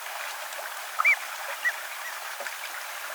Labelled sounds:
American Oystercatcher (Haematopus palliatus)
- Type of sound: call, hatchling or nestling
- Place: Isla Tunosa, Mexico
- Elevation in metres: 0
- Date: 2020-06-05 07:00